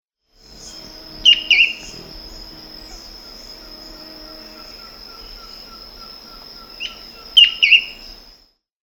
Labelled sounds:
Ferruginous Antbird (Drymophila ferruginea)
- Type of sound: song
- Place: RPPN Serra Bonita, Camacan, Bahia., Brazil
- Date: 2009-01-22 7:10